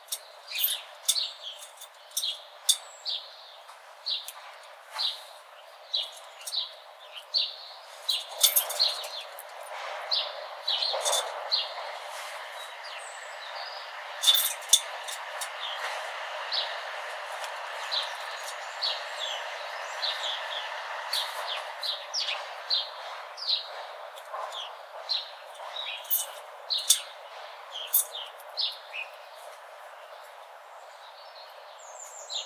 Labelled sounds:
House Sparrow (Passer domesticus)